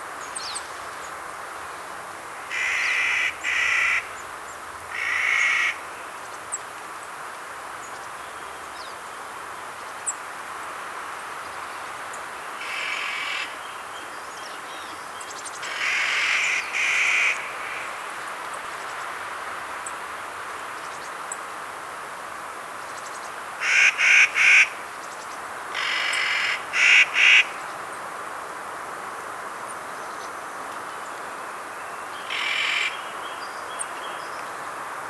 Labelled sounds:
Clark's Nutcracker (Nucifraga columbiana)
- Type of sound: call